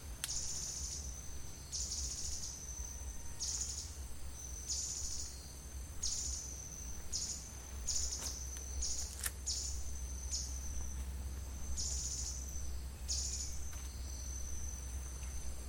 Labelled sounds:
Grey-headed Canary-flycatcher (Culicicapa ceylonensis)
- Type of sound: alarm call